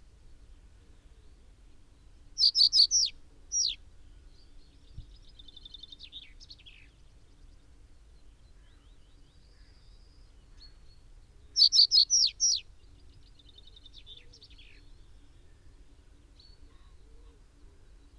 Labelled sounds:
Common Reed Bunting (Emberiza schoeniclus)
- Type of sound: song